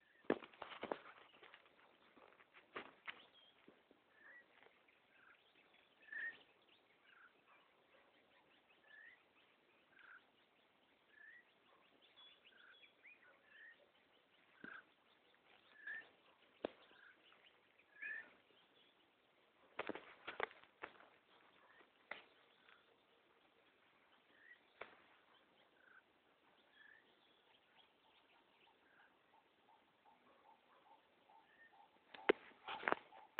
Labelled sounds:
Red-capped Robin-Chat (Cossypha natalensis)
- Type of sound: call, song
- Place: Mbombela (near Nelspruit), Ehlanzeni, Mpumalanga, South Africa
- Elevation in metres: 750
- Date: 2013-09-22 09:00
- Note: Red-capped Robin chat (Natal Robin)